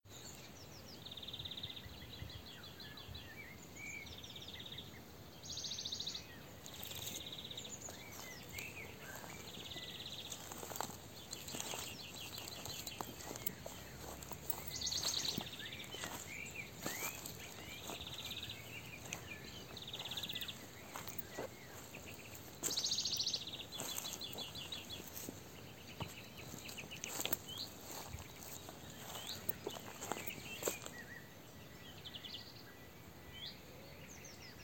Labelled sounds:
Western Bonelli's Warbler (Phylloscopus bonelli)
- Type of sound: call, song
- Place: Cuenca Alta del Manzanares (near Soto del Real), Madrid, Comunidad de Madrid, Spain
- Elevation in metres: 900
- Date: 2020-05-02 11:10